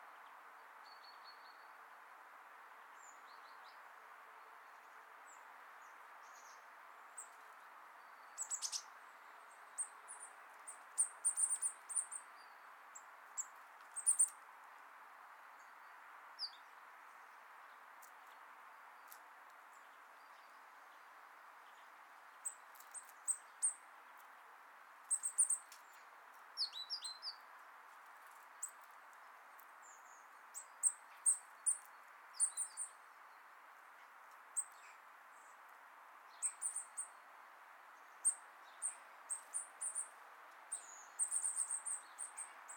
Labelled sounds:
Eurasian Blue Tit (Cyanistes caeruleus)
- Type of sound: call, song
- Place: Karlstad, Karlstad, Värmlands län, Sweden
- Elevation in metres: 50
- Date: 2020-10-16 05:00
- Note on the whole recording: Gets quite loud at the beginning